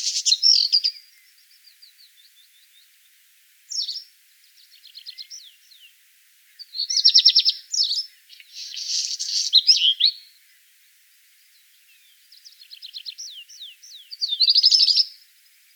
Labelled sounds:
Black Redstart (Phoenicurus ochruros)
- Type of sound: song